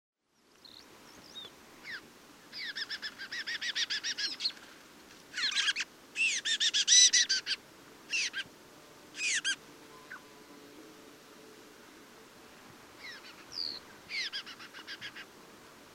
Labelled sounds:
Ground Tit (Pseudopodoces humilis)